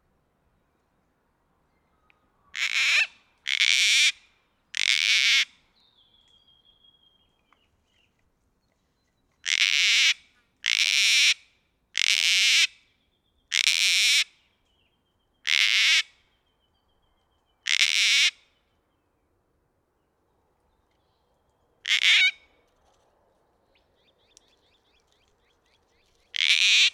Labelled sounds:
Gang-gang Cockatoo (Callocephalon fimbriatum)
- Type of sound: call